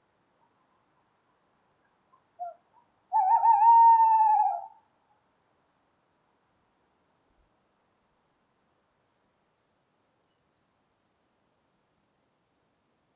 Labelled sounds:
Tawny Owl (Strix aluco)